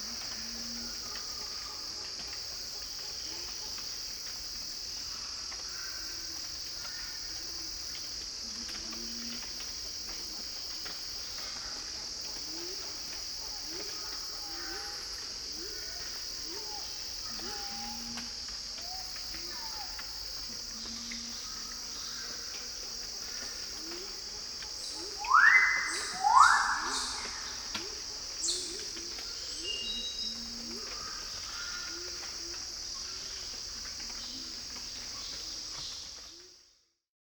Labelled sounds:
Magnificent Riflebird (Ptiloris magnificus)
- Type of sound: song